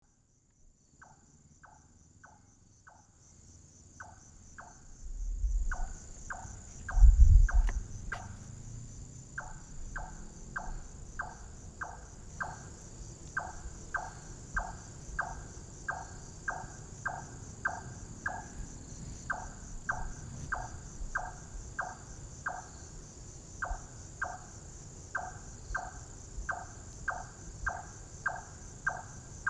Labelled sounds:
Large-tailed Nightjar (Caprimulgus macrurus)
- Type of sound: call
- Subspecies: macrurus
- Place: Bedugul, Tabanan, Bali, Indonesia
- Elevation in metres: 1400
- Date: 2014-10-26 19:30
- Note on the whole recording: A bird calling from a nearby tree, then take off (seen) and continue to call from distance